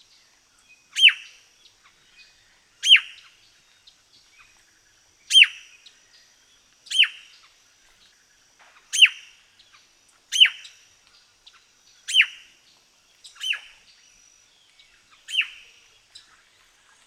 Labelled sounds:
Sumichrast's Wren (Hylorchilus sumichrasti)
- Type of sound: call